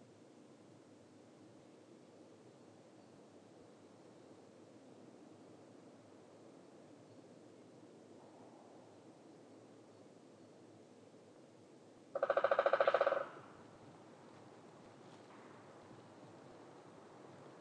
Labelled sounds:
Eurasian Three-toed Woodpecker (Picoides tridactylus)
- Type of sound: drumming